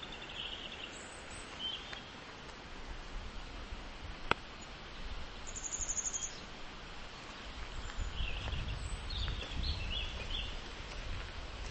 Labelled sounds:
Grey Wagtail (Motacilla cinerea)
- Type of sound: song